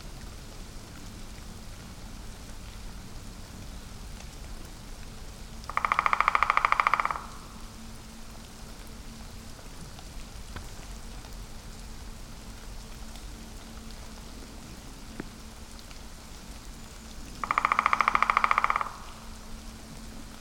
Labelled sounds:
Eurasian Three-toed Woodpecker (Picoides tridactylus)
- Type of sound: drumming